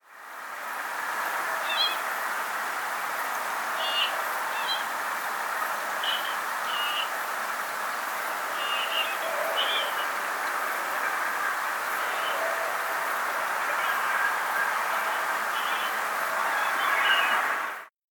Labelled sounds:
Greylag Goose (Anser anser)
- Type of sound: flight call
- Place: Hägendorf, Olten, Solothurn, Switzerland
- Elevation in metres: 500
- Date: 2017-10-14 21:27